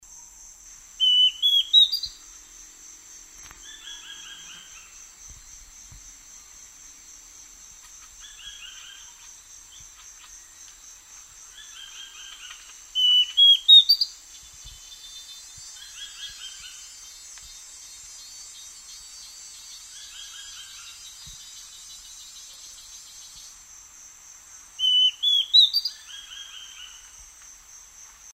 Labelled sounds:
Northern Chestnut-tailed Antbird (Sciaphylax castanea)
- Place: Allpahuayo Mishana National Reserve, Loreto, Peru
- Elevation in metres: 150
- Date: 2011-11-11